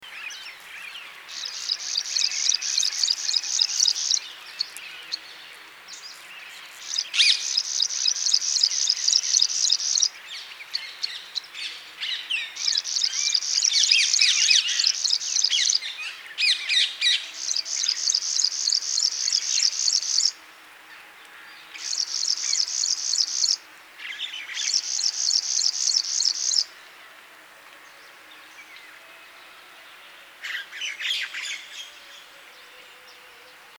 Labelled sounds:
Delicate Prinia (Prinia lepida)
- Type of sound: song
- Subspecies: lepida
- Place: Harike wetlands, Talwandi Nepalan, Ferozepur, Punjab, India
- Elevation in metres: 220
- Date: 2016-01-14 09:09